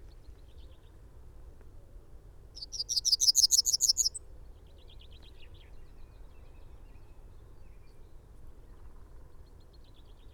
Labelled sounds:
Yellowhammer (Emberiza citrinella)
- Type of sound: song